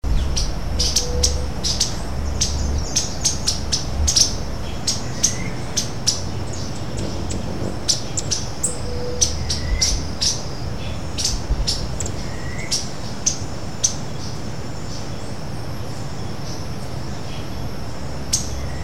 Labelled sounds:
Dusky-faced Tanager (Mitrospingus cassinii)
- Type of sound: call
- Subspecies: cassinii
- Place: Pichincha: Kapari feeder, Ecuador
- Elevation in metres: 920
- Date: 2023-03-19 08:32